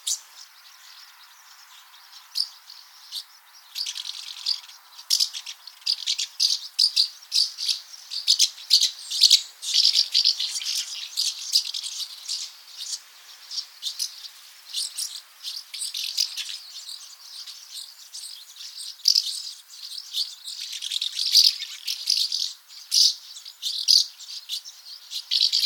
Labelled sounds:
Common House Martin (Delichon urbicum)